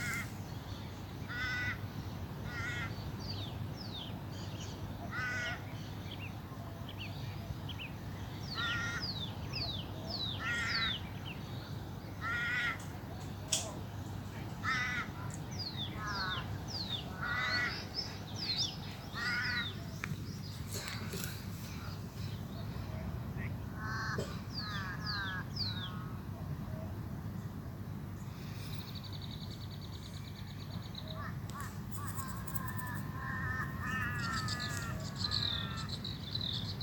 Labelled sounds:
Torresian Crow (Corvus orru)
- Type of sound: call, song
- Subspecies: cecilae
- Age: adult
- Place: Moth Block (Casuarina Coastal Reserve Land Care Group) (near Tiwi), Darwin Municipality, Northern Territory, Australia
- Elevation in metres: 10
- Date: 2021-10-07 07:41
- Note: a range of vocalisations made by a single bird foraging in dead casuarina tree